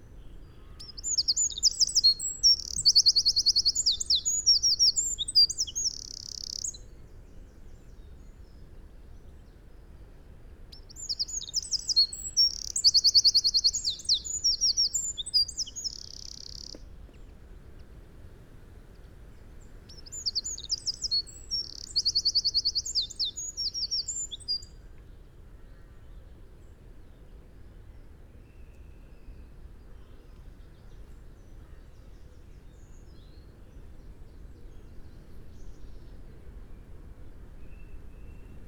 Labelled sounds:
Eurasian Wren (Troglodytes troglodytes)
- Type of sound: song